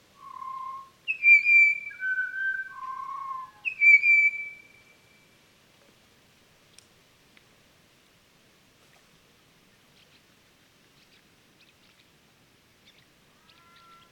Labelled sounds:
Pied Butcherbird (Cracticus nigrogularis)
- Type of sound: song